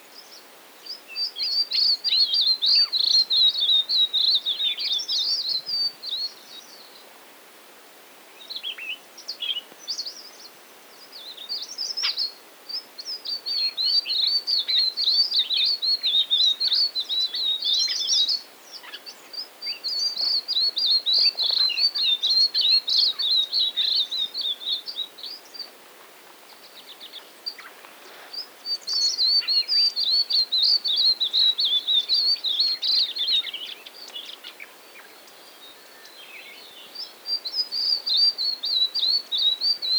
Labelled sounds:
Siberian Rubythroat (Calliope calliope)
- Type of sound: song, subsong
- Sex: male
- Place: Luzon; Mt. Polis, Philippines
- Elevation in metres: 1900
- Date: 1985-03-03 06:30
- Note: Adult male in grass on steep bank near top of the pass